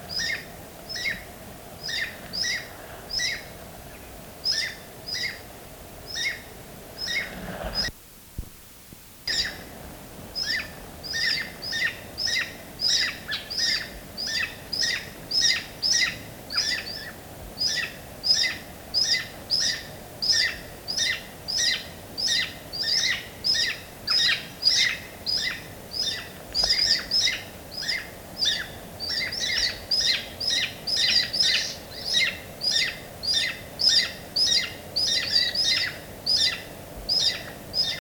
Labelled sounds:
Great Thrush (Turdus fuscater)
- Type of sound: call